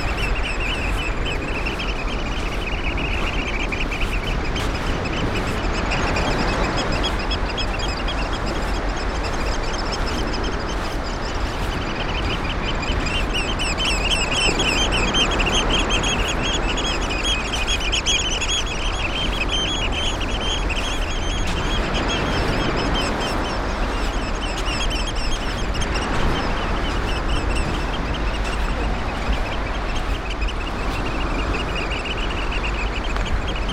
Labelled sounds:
Eurasian Oystercatcher (Haematopus ostralegus)
- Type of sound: call